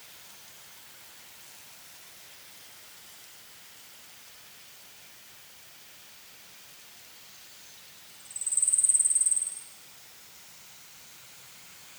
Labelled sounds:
Blackpoll Warbler (Setophaga striata)
- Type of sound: song